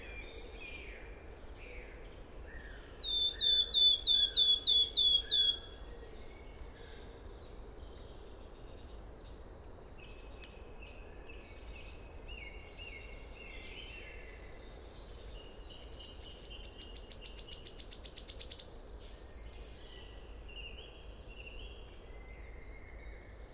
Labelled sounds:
Wood Warbler (Phylloscopus sibilatrix)
- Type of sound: song
- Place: Ireland (near Monaghan), Monaghan, County Monaghan, Ireland
- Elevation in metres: 100
- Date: 2021-05-22 9:00